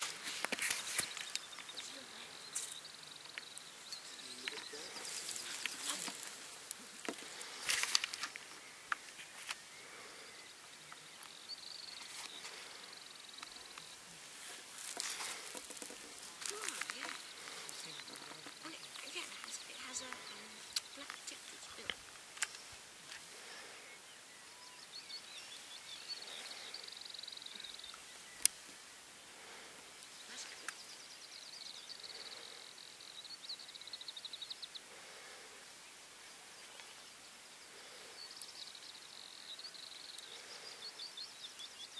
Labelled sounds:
Marmora's Warbler (Curruca sarda)
- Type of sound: song
- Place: Blorenge, Govilon, Monmouthshire, Wales, United Kingdom
- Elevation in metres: 360
- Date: 2010-06-08 15:00